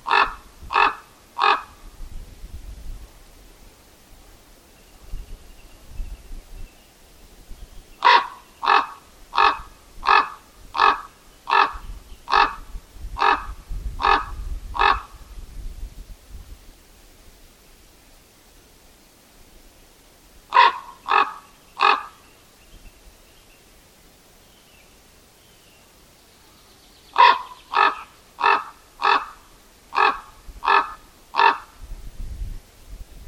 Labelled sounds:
Northern Raven (Corvus corax)
- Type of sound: call